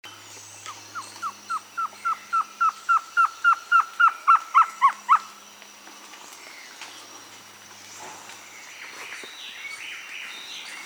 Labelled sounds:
Surucua Trogon (Trogon surrucura)
- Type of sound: song
- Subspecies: aurantius
- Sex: male
- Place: Boa Nova, BA - wet forest, Brazil
- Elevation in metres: 700
- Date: 2002-07-23 06:35